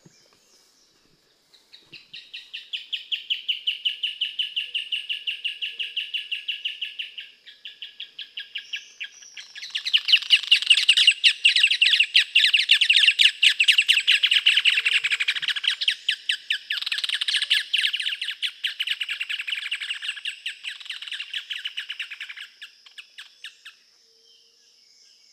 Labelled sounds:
Rufous Hornero (Furnarius rufus)